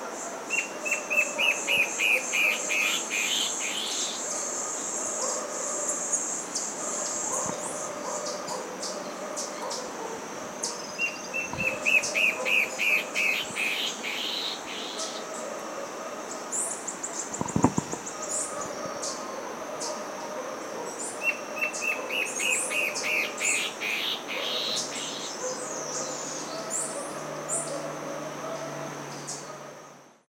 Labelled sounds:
Peruvian Warbling Antbird (Hypocnemis peruviana)
- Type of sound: song